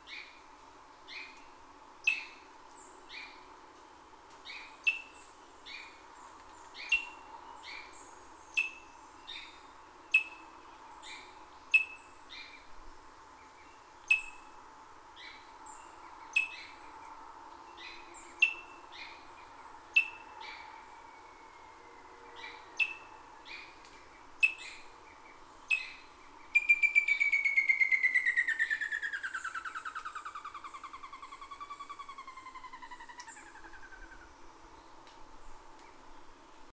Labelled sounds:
Slaty Bristlefront (Merulaxis ater)
- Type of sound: song